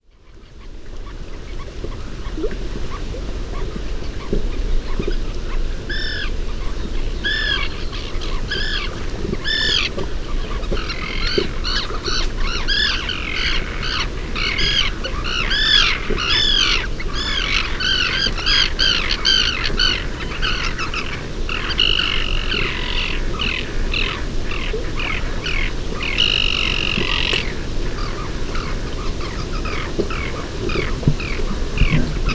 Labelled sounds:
Common Tern (Sterna hirundo)
- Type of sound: call
- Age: adult
- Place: Bornsjön, Salem, Stockholms län, Sweden
- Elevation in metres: 20
- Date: 2020-05-27 09:00